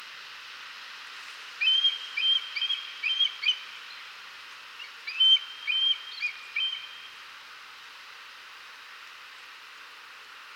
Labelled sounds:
Bald Eagle (Haliaeetus leucocephalus)
- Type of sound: call
- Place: Fort McDowell, Maricopa County, Arizona, United States
- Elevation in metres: 480
- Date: 2019-11-29 15:29